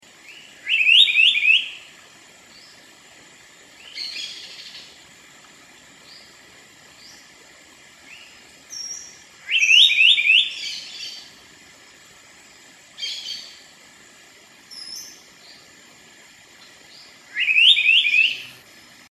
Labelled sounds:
Helmeted Manakin (Antilophia galeata)
- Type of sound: song
- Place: Área Verde do Pratinha, Palmas, Tocantins, Brazil
- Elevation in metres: 240
- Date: 2018-06-09 10:30